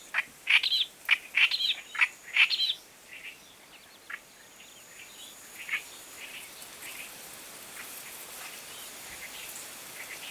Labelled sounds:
Clamorous Reed Warbler (Acrocephalus stentoreus)
- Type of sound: song